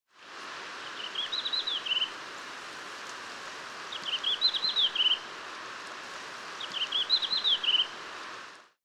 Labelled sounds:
Red-capped Crombec (Sylvietta ruficapilla)
- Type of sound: song
- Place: Kasanka National Park, Northern Province, Zambia
- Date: 2016-09-23 08:00